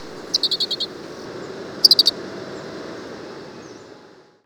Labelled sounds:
Vietnamese Greenfinch (Chloris monguilloti)
- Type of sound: call
- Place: Da Lat area, Lam Dong Province, Vietnam
- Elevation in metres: 1500
- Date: 2013-01-06 10:39